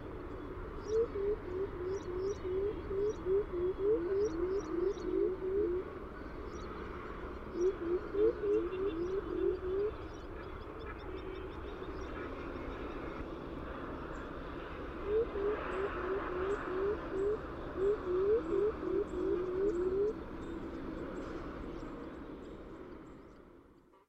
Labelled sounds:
Senegal Coucal (Centropus senegalensis)
- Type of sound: call